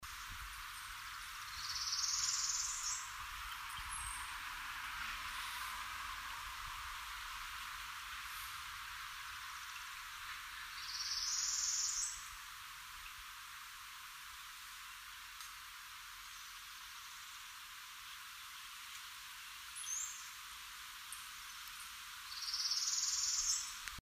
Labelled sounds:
Northern Parula (Setophaga americana)
- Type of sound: song
- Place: Hardin, Marshall County, Kentucky, United States
- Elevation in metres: 110
- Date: 2016-04-26 10:30